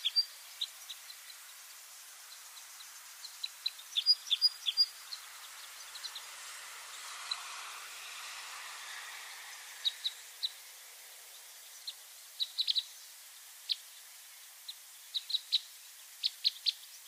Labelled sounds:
Red Crossbill (Loxia curvirostra)